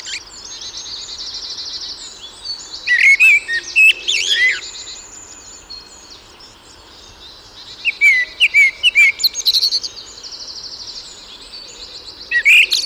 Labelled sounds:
Common Blackbird (Turdus merula)
- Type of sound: song